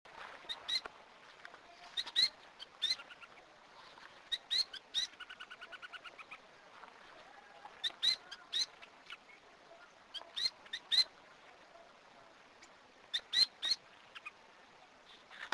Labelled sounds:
Azara's Spinetail (Synallaxis azarae)
- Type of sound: call
- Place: Sorata, La Paz, Bolivia
- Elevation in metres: 2700
- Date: 2010-07-24 09:00